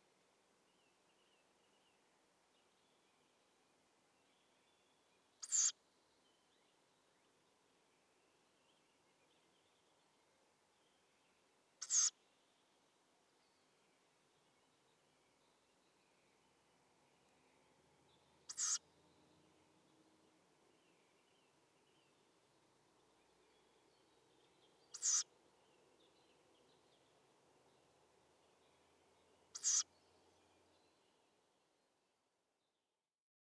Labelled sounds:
Tawny Owl (Strix aluco)
- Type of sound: begging call